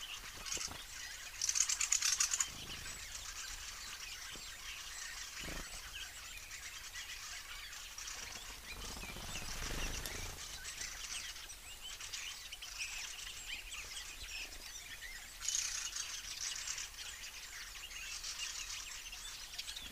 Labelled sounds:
Mistle Thrush (Turdus viscivorus)